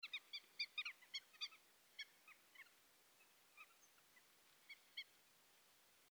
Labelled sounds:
Black-tailed Godwit (Limosa limosa)
- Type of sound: call
- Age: adult
- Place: Hengsha Island, Shanghai, Chongming, China
- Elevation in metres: 0
- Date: 2018-09-13 08:00